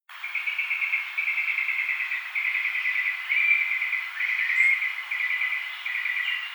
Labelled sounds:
Moustached Tinkerbird (Pogoniulus leucomystax)
- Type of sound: song
- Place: Ndundulu, Udzungwa Mts, Iringa Region, Tanzania
- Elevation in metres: 1720
- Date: 1991-08-02 06:59